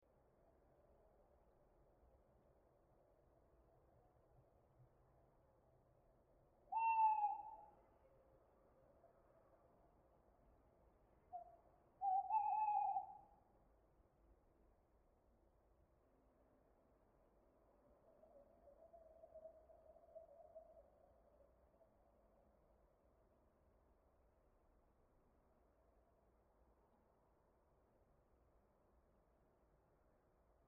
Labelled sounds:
Tawny Owl (Strix aluco)
- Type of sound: song
- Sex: male
- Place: Fontaine-le-Comte, Vienne, Nouvelle-Aquitaine, France
- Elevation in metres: 140
- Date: 2022-01-10 22:30
- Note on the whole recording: Zoom F6, 48000hz 32bits float, Rode NTG4+, deNoise